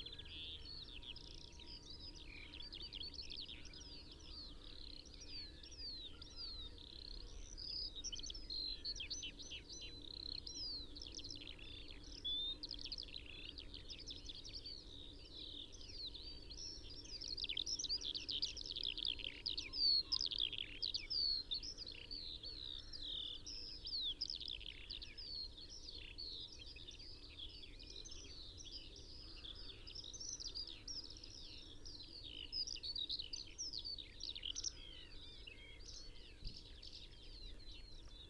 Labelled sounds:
Eurasian Skylark (Alauda arvensis)
- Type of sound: song